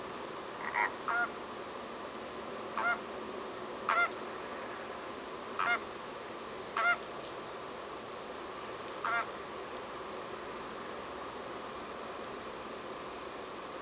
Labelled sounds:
Greater Flamingo (Phoenicopterus roseus)
- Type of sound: nocturnal flight call
- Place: Premià de Mar, Spain
- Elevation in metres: 0
- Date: 2021-03-25 00:30